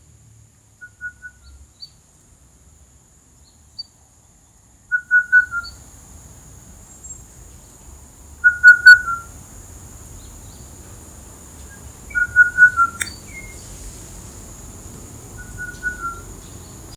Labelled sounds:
Indian Cuckoo (Cuculus micropterus)
- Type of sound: song
- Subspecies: concretus
- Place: Stapok area of Batu Kawa, Bahagian Kuching, Sarawak, Malaysia
- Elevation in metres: 20
- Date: 2018-11-04 07:36